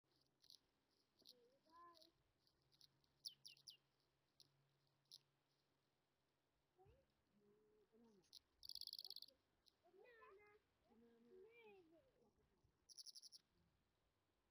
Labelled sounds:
Rufous Grasswren (Amytornis whitei)
- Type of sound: call
- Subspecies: oweni
- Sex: male
- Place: Petermann, Macdonnell Shire, Northern Territory, Australia
- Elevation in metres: 500
- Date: 2017-08-04 17:30
- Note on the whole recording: Single bird leisurely calling at dusk on a dune. My children can be heard in the background of the recording. iPhone 6 recording using native 'voice memo' app placed on ground close to bird. There were 4 birds in the wider area but only one male was singing at the time of this recording